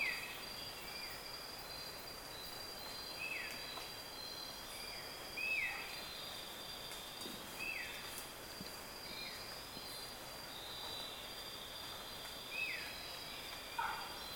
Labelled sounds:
Spotted Wood Kingfisher (Actenoides lindsayi)
- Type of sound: call